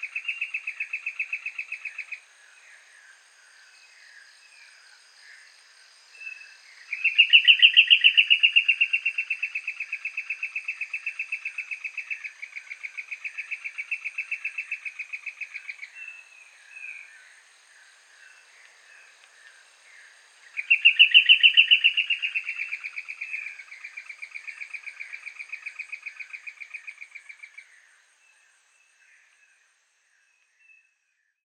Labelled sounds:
Dusky Antbird (Cercomacroides tyrannina)
- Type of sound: song